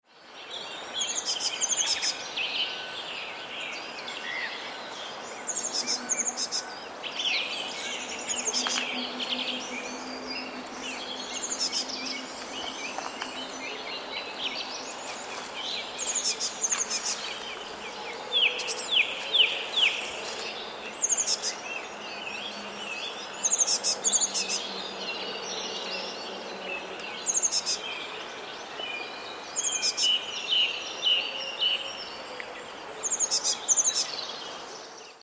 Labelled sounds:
Eurasian Blue Tit (Cyanistes caeruleus)
- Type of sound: song
- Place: Sisalde, Ames, A Coruña, Galicia, Spain
- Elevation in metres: 30
- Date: 2022-01-17 18:30